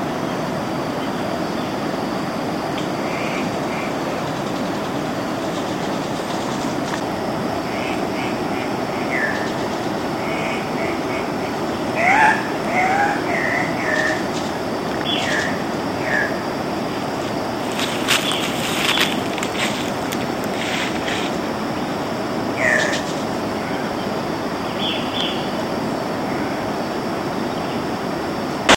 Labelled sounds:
Andean Cock-of-the-rock (Rupicola peruvianus)
- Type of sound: males at lek